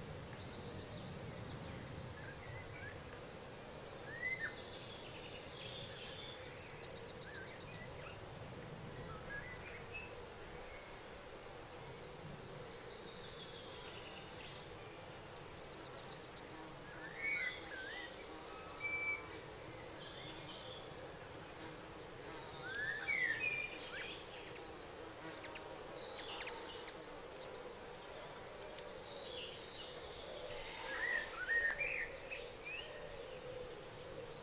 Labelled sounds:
Yellowhammer (Emberiza citrinella)
- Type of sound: song